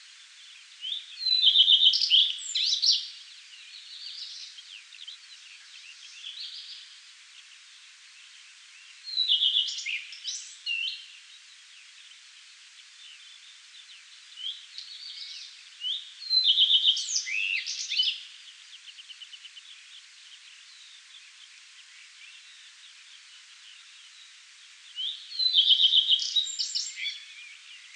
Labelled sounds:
Common Redstart (Phoenicurus phoenicurus)
- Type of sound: song